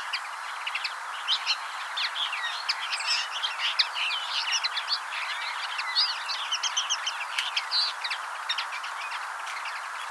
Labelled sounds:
Common Linnet (Linaria cannabina)